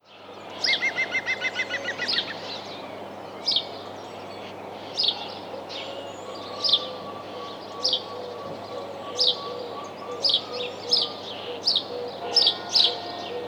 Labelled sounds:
European Green Woodpecker (Picus viridis)
- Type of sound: song
- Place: Rabat-les-Trois-Seigneurs, Ariège, Occitanie, France
- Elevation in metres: 650
- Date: 2020-02-09 09:00
- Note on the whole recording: Possibly an intermediate Picus viridis x P. sharpei (even though this one sounds viridis-like)